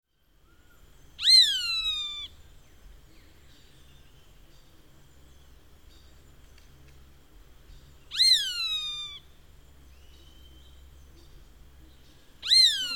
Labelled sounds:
Roadside Hawk (Rupornis magnirostris)
- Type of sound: call
- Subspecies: magnirostris
- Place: Awala-Yalimapo, digue, French Guiana
- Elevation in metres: 2
- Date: 2007-11-22